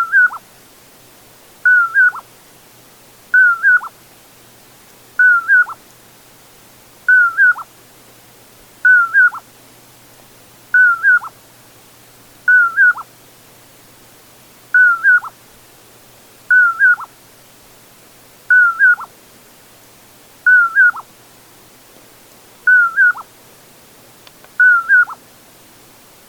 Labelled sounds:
Common Poorwill (Phalaenoptilus nuttallii)
- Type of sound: song